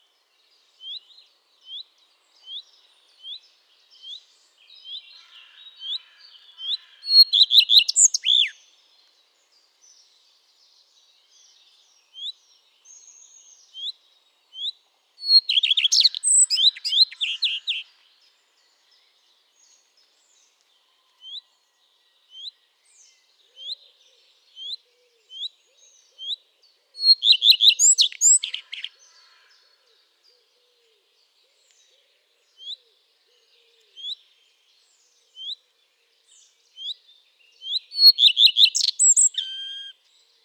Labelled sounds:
Common Redstart (Phoenicurus phoenicurus)
- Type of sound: song